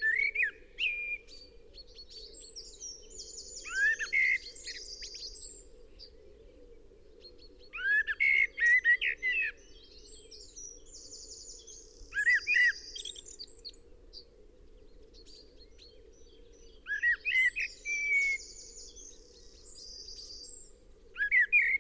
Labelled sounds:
Common Blackbird (Turdus merula)
- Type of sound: song